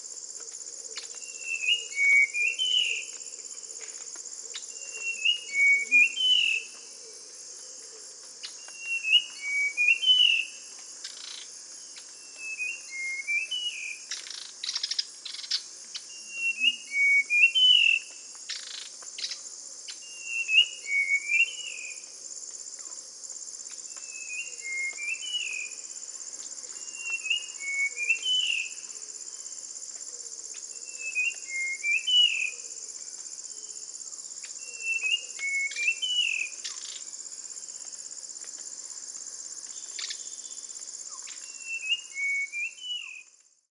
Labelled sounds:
Rusty Mouse-warbler (Origma murina)
- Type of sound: song